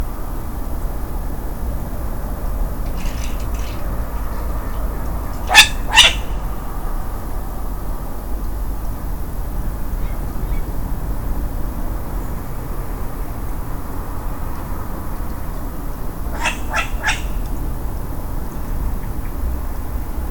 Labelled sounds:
Long-eared Owl (Asio otus)
- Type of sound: call
- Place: Casale Litta, Provincia di Varese, Lombardia, Italy
- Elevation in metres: 240
- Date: 2021-10-09 06:15